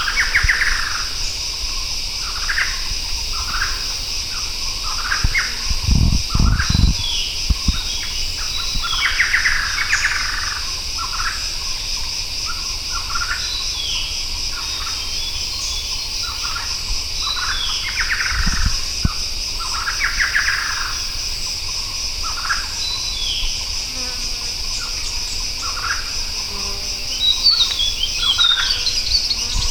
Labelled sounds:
Collared Babbler (Gampsorhynchus torquatus)
- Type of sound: call